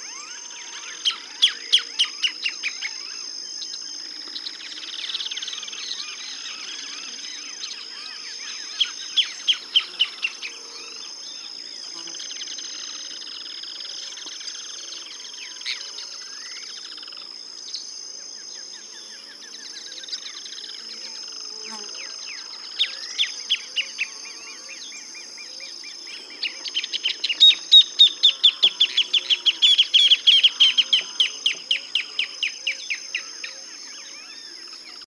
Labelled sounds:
Greater Thornbird (Phacellodomus ruber)
- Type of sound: song